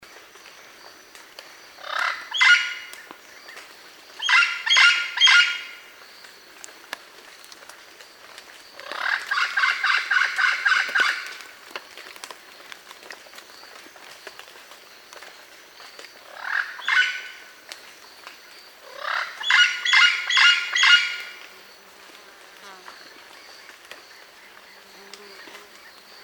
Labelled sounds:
Orange-winged Amazon (Amazona amazonica)
- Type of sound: call, flight call
- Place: Reserva Natural da Vale do Rio Doce, ES, Brazil
- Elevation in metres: 40
- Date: 2004-03-14 06:25
- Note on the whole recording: scrubby forest on sand